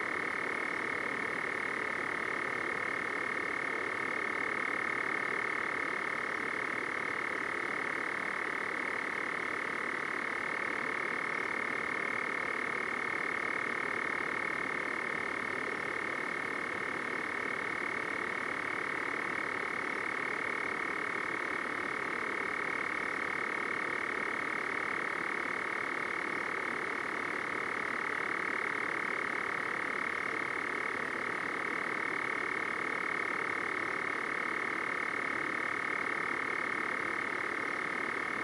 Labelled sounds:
Long-tailed Nightjar (Caprimulgus climacurus)
- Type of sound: song